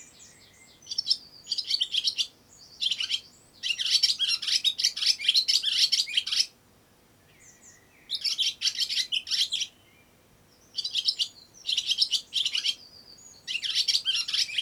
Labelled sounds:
Barn Swallow (Hirundo rustica)
- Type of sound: call